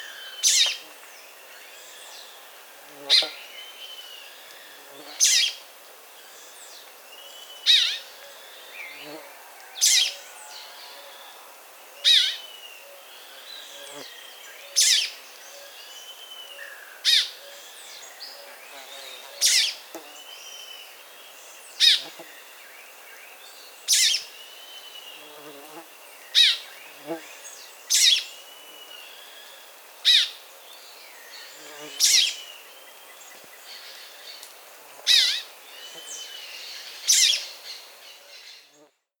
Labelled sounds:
Crimson-backed Tanager (Ramphocelus dimidiatus)
- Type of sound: call
- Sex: male
- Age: adult
- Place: Mana Dulce, Cundinamarca, Colombia
- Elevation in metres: 380
- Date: 2020-06-13 08:30